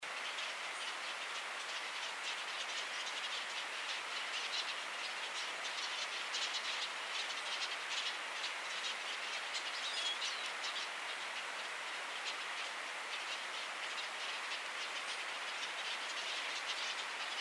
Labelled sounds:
Andean Siskin (Spinus spinescens)
- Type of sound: call
- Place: Reserva Acaime, vereda Quindio, Quindio, Colombia
- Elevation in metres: 2700
- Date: 1998-12-13 07:25
- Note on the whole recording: 20-25 birds